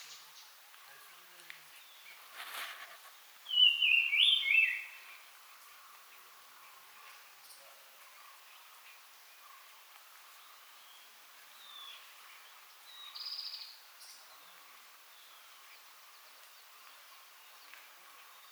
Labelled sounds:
Brown-cheeked Fulvetta (Alcippe poioicephala)
- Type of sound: call